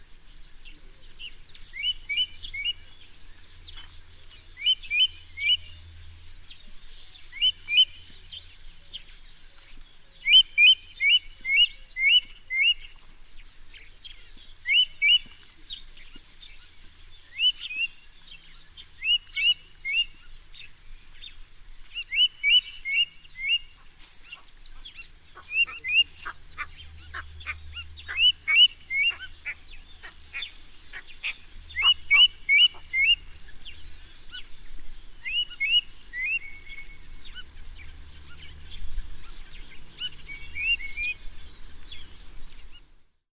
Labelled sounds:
Senegal Thick-knee (Burhinus senegalensis)
- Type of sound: call